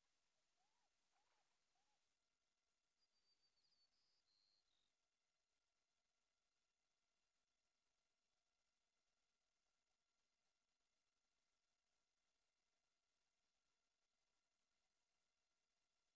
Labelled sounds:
White-crowned Sparrow (Zonotrichia leucophrys)
- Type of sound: song